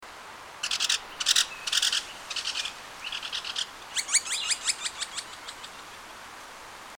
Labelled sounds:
Stierling's Woodpecker (Dendropicos stierlingi)
- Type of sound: call
- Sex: male
- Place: Dzalanyama Forest Reserve, Lilongwe, Central Region, Malawi
- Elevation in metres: 1200
- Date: 2023-09-24
- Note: response to Cardinal woodpecker calls